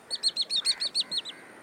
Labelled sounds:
Wood Sandpiper (Tringa glareola)
- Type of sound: alarm call, flight call
- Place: Salalah, Dhofar Governorate, Oman
- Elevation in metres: 70
- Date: 2023-10-29 14:00